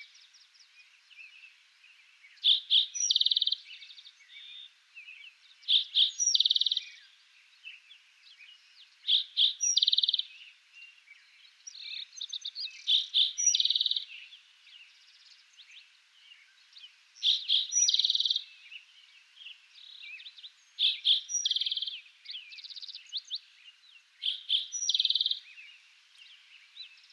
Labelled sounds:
Spotted Towhee (Pipilo maculatus)
- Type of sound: song